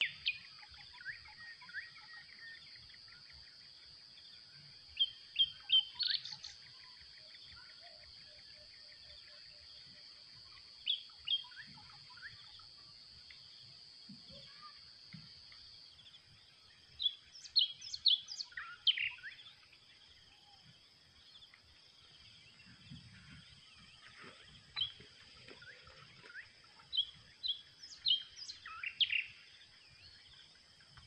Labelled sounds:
Common Nightingale (Luscinia megarhynchos)
- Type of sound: call
- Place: Mandegee farm, oloitoktok, Kenya
- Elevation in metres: 1500
- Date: 2020-11-14 18:22
- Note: heard in the undergrowth